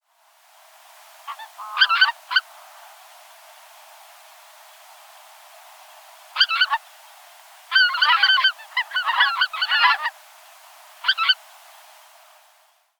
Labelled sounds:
Greater White-fronted Goose (Anser albifrons)
- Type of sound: flight call
- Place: Speicherkoog-Süd 2, Barlt, Dithmarschen, Schleswig-Holstein, Germany
- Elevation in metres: 0
- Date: 2013-11-20 14:17
- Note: Birds flying over the shore of the wadden sea